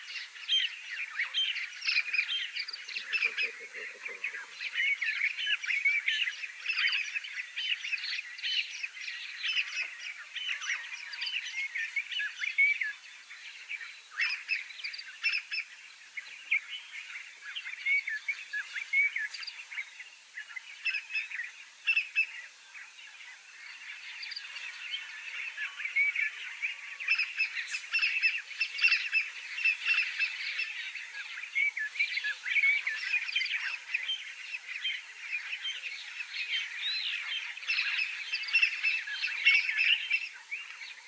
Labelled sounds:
Crested Francolin (Ortygornis sephaena)
- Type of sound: call
- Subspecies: grantii
- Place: Rwakobo Rock, Western Region, Uganda
- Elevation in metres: 1300
- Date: 2021-07-19 06:50